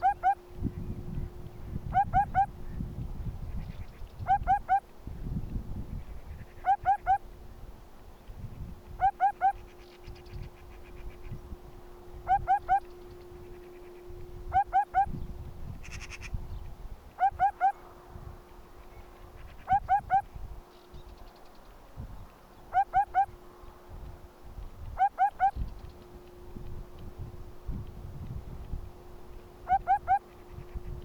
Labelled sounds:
Eurasian Hoopoe (Upupa epops)